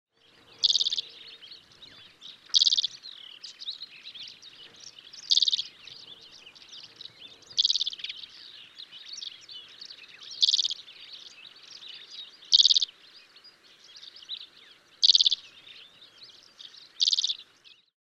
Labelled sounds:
Cape Sparrow (Passer melanurus)
- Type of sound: call
- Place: Skitteryskloof, Tangua, Western Cape, South Africa
- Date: 2017-09-18 15:00